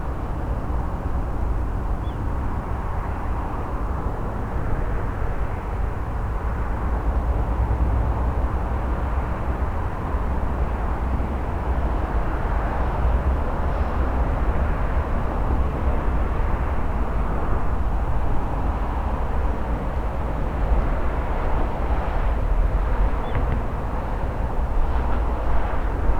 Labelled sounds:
Little Ringed Plover (Charadrius dubius)
- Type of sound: nocturnal flight call
- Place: Fléron, Liège, Wallonie, Belgium
- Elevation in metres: 200
- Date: 2024-03-31 22:01